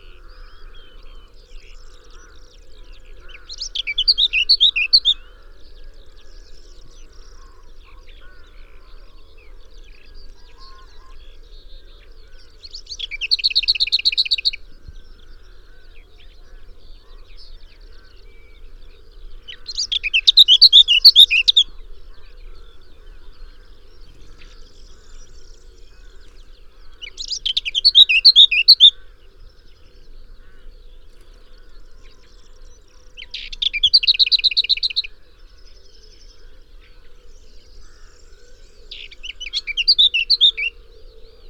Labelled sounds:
Lesser Whitethroat (Curruca curruca)
- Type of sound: song